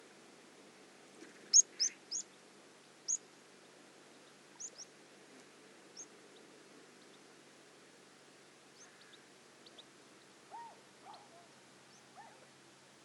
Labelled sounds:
European Rock Pipit (Anthus petrosus)
- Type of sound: flight call
- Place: Barleycove, County Cork, Ireland
- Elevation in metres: 0
- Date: 2022-07-21 07:00